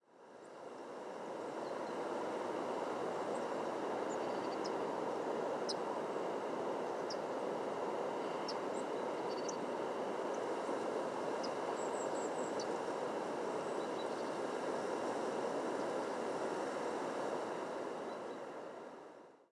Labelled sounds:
Yellowhammer (Emberiza citrinella)
- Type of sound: call, flight call
- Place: Landsort, Nynäshamn Municipality, Stockholms län, Sweden
- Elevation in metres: 10
- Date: 2023-09-22 08:00